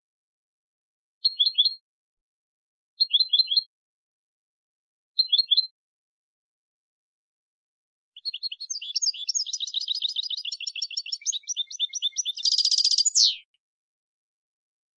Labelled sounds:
European Goldfinch (Carduelis carduelis)
- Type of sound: song